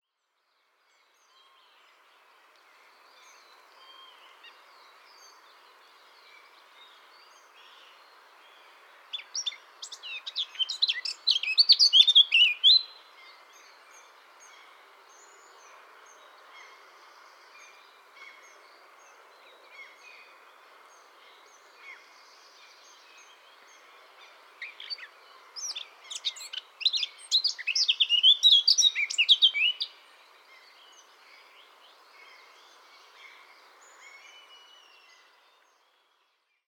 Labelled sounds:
Eurasian Blackcap (Sylvia atricapilla)
- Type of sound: subsong
- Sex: male
- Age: adult
- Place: Sandemar, Sweden
- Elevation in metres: 10
- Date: 2022-05-07 06:30
- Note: Two strophes of subsong from an adult male that was feeding constantly at a coastal site, almost certainly just arrived overnight